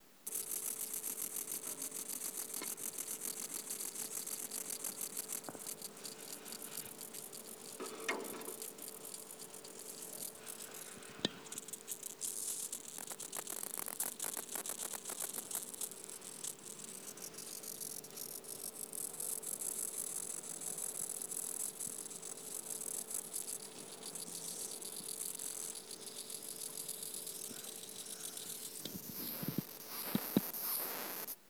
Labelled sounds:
Stripe-winged Grasshopper (Stenobothrus lineatus)
- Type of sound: courtship song
- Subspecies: lineatus
- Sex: male
- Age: adult
- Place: Nordrhein-Westfalen, Breiniger Berg bei Aachen (laboratory breeding), Germany
- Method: studio recording